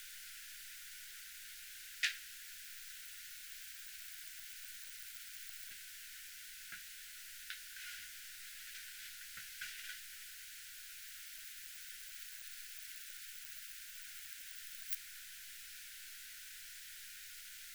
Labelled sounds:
Odontura glabricauda
- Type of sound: calling song
- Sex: male
- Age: adult
- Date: 2007-05-20 23:00
- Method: studio recording
- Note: original filename: ODSP0714.wav, in Gaze-Käseglocke; Mikro-Entfernung 15 cm; Tier läuft während Aufnahme umher, unterschiedliche Orientierung zu Mikro